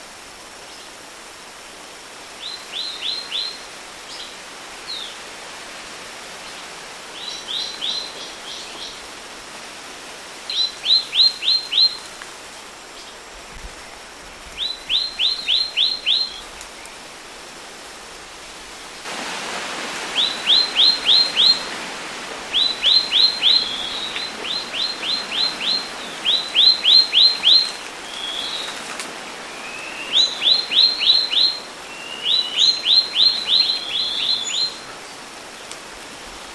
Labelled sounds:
Broad-billed Flycatcher (Myiagra ruficollis)
- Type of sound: song
- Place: Yamdena, West Maluku Tenggara, Maluku, Indonesia
- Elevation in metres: 90
- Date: 2014-10-22 08:30